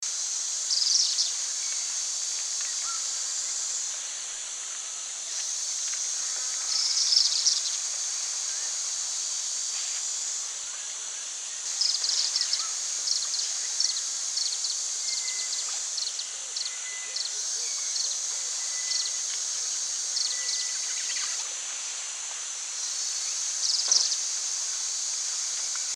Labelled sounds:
African Palm Swift (Cypsiurus parvus)
- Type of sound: flight call
- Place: Liwonde NP opposite Mvuu camp, Balaka, Southern Region, Malawi
- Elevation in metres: 480
- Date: 2015-12-07 09:39